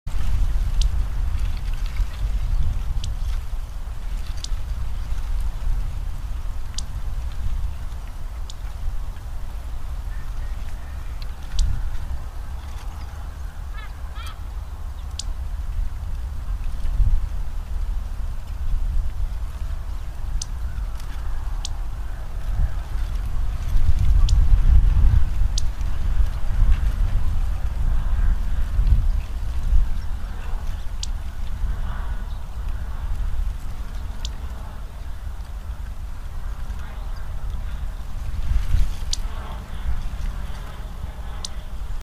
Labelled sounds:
Corn Bunting (Emberiza calandra)
- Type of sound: call
- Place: espartinas, sevilla, andalucía, Spain
- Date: 2017-01-07